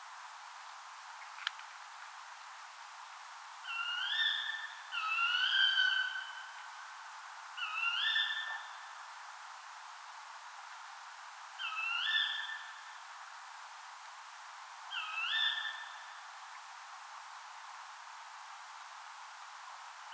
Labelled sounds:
Tawny Owl (Strix aluco)
- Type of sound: call